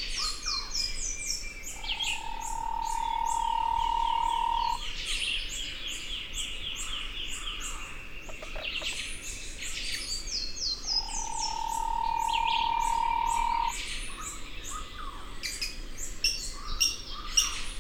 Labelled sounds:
Brown-breasted Bamboo Tyrant (Hemitriccus obsoletus)